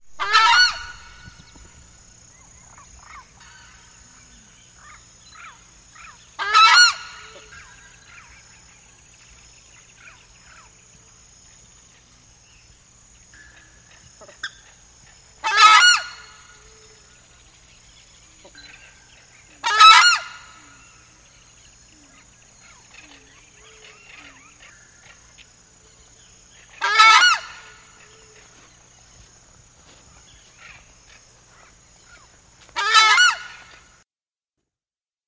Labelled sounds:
Southern Screamer (Chauna torquata)
- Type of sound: call
- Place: Pousada Piuval, Transpantaneira km 12, MT, Brazil
- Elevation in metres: 120
- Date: 2012-03-25 07:00